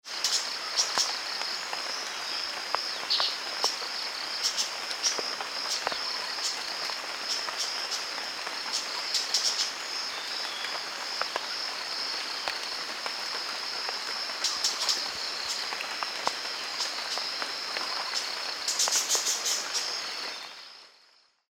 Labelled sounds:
Nepal Fulvetta (Alcippe nipalensis)
- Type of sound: call
- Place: Nabang, Old Banyan Tree, Yunnan Sheng, China
- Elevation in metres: 900
- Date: 2008-05-30 05:15